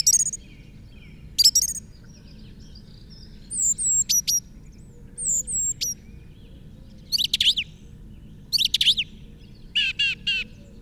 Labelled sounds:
Song Thrush (Turdus philomelos)
- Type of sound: song